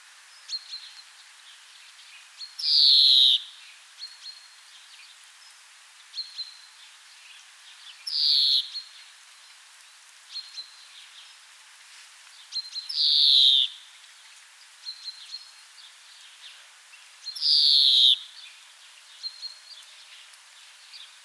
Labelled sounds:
European Greenfinch (Chloris chloris)
- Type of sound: song